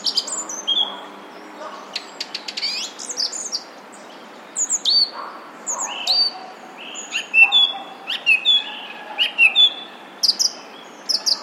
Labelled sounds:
Song Thrush (Turdus philomelos)
- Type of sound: song